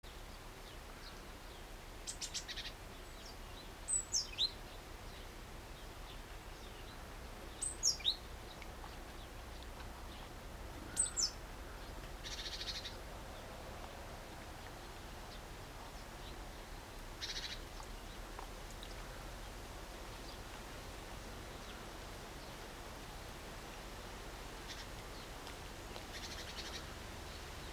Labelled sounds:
Great Tit (Parus major)
- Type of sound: call
- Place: Damchik, Kamyzyaksky District, Astrakhan Oblast, Russian Federation
- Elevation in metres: -30
- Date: 2021-09-29 19:30